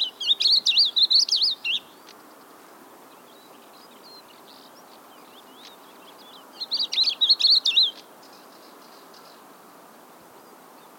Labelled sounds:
Thekla's Lark (Galerida theklae)
- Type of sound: song